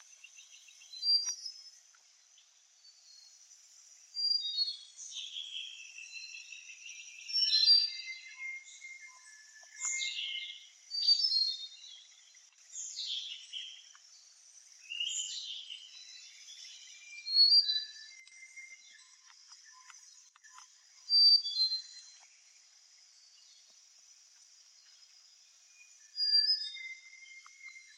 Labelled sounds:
Bornean Blue Flycatcher (Cyornis superbus)
- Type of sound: song
- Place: Kalimantan; Barito Ulu, Indonesia
- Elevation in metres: 440
- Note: Previously published on AVoCet as AV4175. GPS: IBA centroid. Extensive noise reduction. Recorded 12-16 Aug 1990